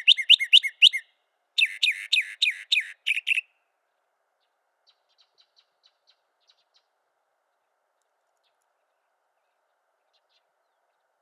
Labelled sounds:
Northern Mockingbird (Mimus polyglottos)